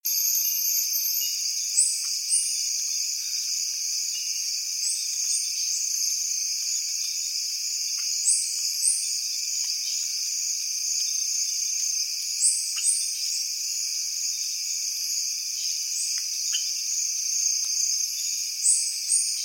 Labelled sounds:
Fulvous-crested Tanager (Tachyphonus surinamus)
- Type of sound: call, song
- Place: 'piste Armontabo', piste de Saut Maripa, Saint-Georges, French Guiana
- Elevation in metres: 90
- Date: 2019-01-27 11:00